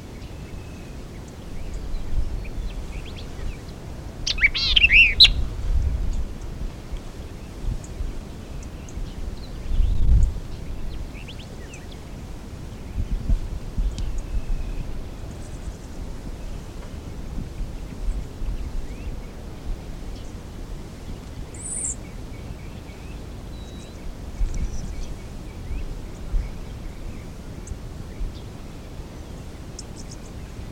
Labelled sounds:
White-eyed Vireo (Vireo griseus)
- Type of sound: song